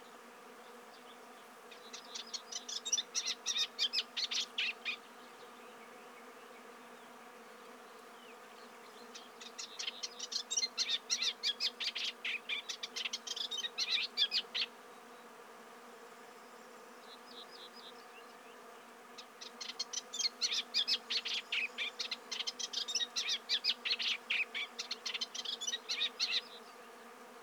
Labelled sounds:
Eastern Olivaceous Warbler (Iduna pallida)
- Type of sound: song
- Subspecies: elaeica
- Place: Bessaparski Hills, Pazardzhik, Bulgaria
- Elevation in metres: 360
- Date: 2022-05-14 11:11